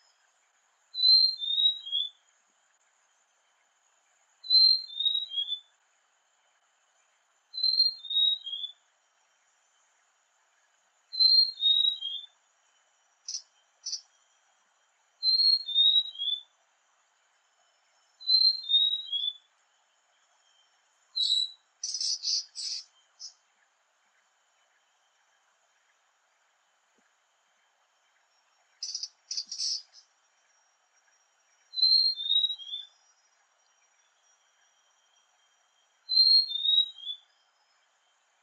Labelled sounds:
Grey-chested Jungle Flycatcher (Cyornis umbratilis)
- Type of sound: song